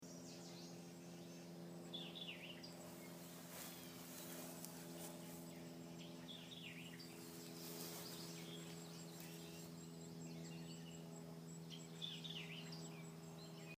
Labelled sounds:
White-eyed Vireo (Vireo griseus)
- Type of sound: song
- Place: Westport, Bristol County, Massachusetts, United States
- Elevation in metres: 0
- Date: 2012-06-10 14:54
- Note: Song repeats three times in recording, heard from canopy approx 15m high, near to salt-marshes